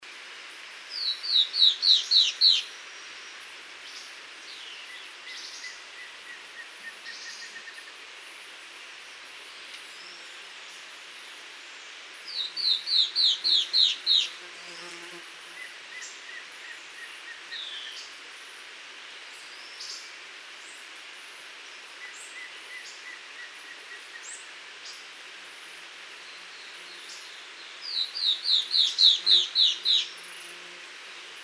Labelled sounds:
Star-throated Antwren (Rhopias gularis)
- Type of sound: song
- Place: Parque do Zizo, Sao Paulo state, Brazil
- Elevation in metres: 700
- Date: 2006-02-04 06:11
- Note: montane forest - different individual from that in XC34834